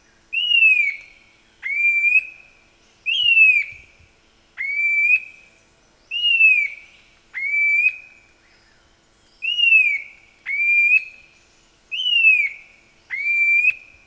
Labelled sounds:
Falcated Wren-Babbler (Ptilocichla falcata)
- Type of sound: song